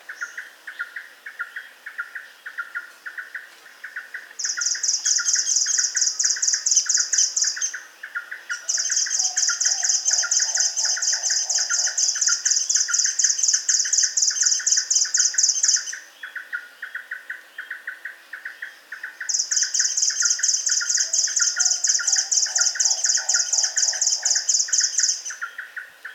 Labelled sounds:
Chapin's Apalis (Apalis chapini)
- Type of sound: song